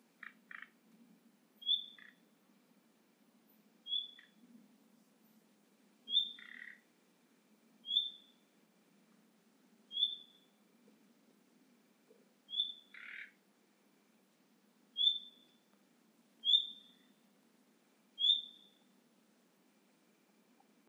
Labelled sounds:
Common Nightingale (Luscinia megarhynchos)
- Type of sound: call
- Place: Oder-Spree (near Spreenhagen), Brandenburg, Germany
- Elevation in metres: 40
- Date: 2021-08-15 05:09